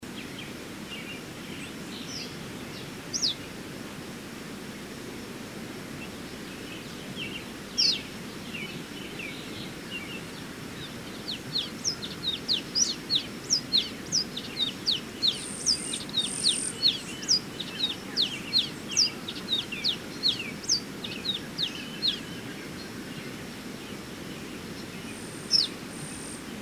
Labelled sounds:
Chestnut-bellied Seedeater (Sporophila castaneiventris)
- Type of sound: call, song
- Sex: male
- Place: Zamora-Chinchipe: Mariposa, Nangaritza Valley, Ecuador
- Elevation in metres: 960
- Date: 2008-02-09 11:30
- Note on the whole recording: clearing in humid forest